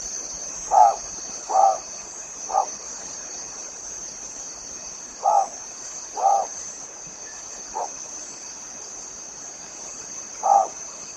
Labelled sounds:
Moluccan Scops Owl (Otus magicus)
- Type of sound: song
- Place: Buru, Indonesia
- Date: 1998-12-31
- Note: Previously published on AVoCet as AV4266. Certainty: not seen; distinctive. ID determined by: 100%. GPS: known to be from Mada area. Habitat: in open cultivation. noise reduction